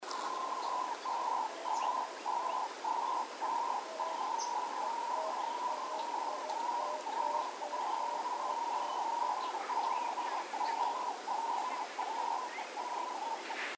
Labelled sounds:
Violet Turaco (Tauraco violaceus)
- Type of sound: call
- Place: Coagri, Quinhámel, Biombo, Guinea-Bissau
- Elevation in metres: 10
- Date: 2019-03-08 17:00